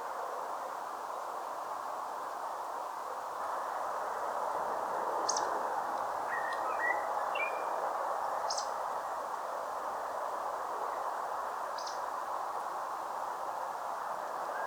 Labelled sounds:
Eurasian Woodcock (Scolopax rusticola)